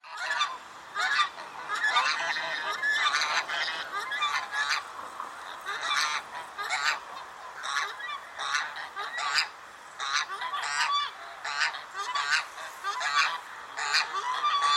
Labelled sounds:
Swan Goose (Anser cygnoides)
- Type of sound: call
- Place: Genneper Parken, Eindhoven, Noord-Brabant, Netherlands
- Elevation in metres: 20
- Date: 2020-07-09 11:45
- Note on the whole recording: Domestic type